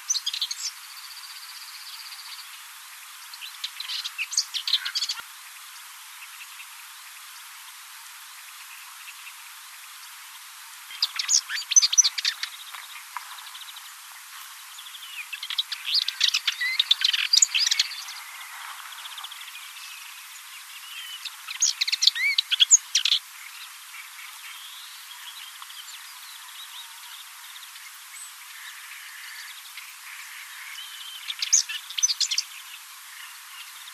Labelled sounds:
Eastern Subalpine Warbler (Curruca cantillans)
- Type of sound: song